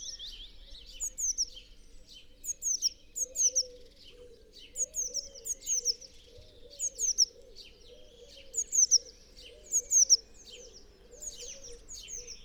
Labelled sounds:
Eurasian Blue Tit (Cyanistes caeruleus)
- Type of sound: call
- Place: Ryedale District (near Helperthorpe), North Yorkshire, England, United Kingdom
- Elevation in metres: 80
- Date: 2016-05-05 05:35